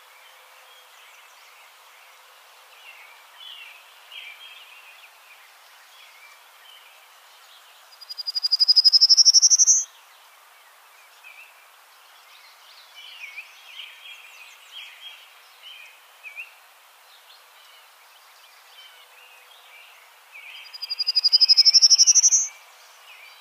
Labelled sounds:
Prairie Warbler (Setophaga discolor)
- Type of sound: song